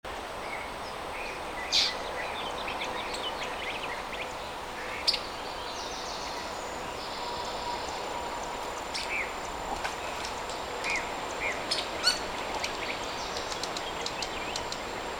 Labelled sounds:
Green Kingfisher (Chloroceryle americana)
- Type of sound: call, song
- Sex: female, male
- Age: adult
- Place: De Anza Trail, Tumacacori-Carmen, Santa Cruz County, Arizona, United States
- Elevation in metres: 1000
- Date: 2019-06-01 07:00
- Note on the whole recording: A male and female paired up along the Santa Cruz river south of Tubac. The pair was seen foraging and sharing fish. Never found a nesting cavity but suspected they were going to breed in AZ which is possible but rare. The river was low and dropping. Fishing pools were isolated deep and clear. One month later monsoon rains started and the river ran higher with a milky brown color and fishing pools washed out. The birds moved on, or at least were not located in this area. I observed the pair from a safe distance where they resumed normal behavior. I witnessed a male give the female a fish and then a crazy dance occured and the song got louder